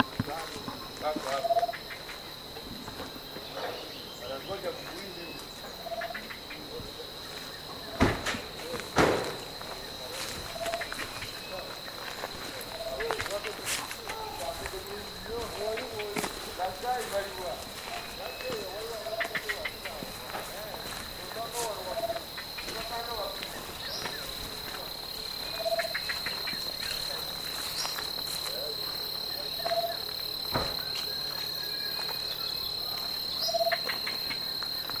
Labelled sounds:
Lühder's Bushshrike (Laniarius luehderi)
- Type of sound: song
- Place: Buhoma, Bwindi Impenetrable Forest, Uganda
- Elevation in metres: 1500
- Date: 2013-02-18 17:30